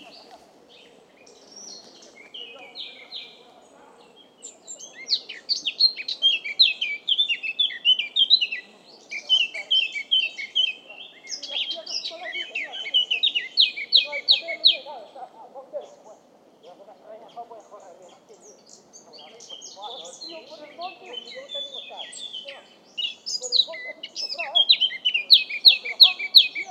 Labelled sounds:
Eurasian Blackcap (Sylvia atricapilla)
- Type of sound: song